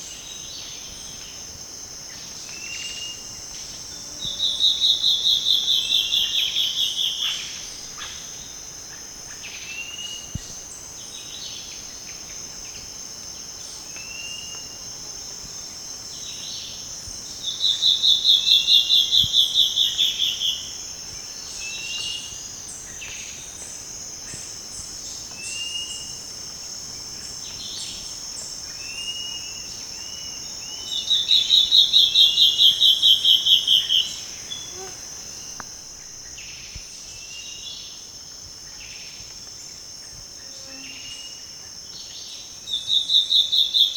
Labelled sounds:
Black-faced Antbird (Myrmoborus myotherinus)
- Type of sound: song